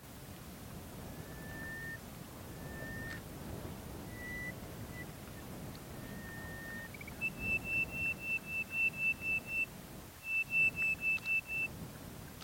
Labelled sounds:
Greater Hoopoe-Lark (Alaemon alaudipes)
- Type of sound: song
- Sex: male
- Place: Kutch, Gujarat, India
- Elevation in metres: 20
- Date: 2012-02-23 09:00
- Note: One male in display flights from the ground. On dry salt mudflats in the Wild Ass sanctuary